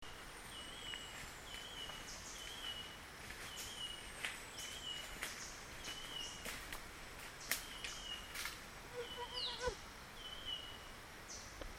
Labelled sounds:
Speckled Mourner (Laniocera rufescens)
- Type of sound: song
- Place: Wimpi, south of Krausirpi, Departamento de gracias a dios, Honduras
- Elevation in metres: 170
- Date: 2020-02-11 12:00